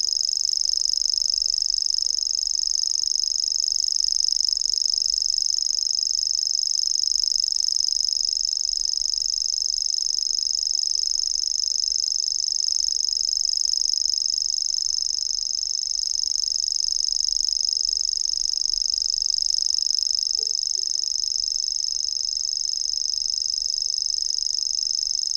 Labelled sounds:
Common Grasshopper Warbler (Locustella naevia)
- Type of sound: song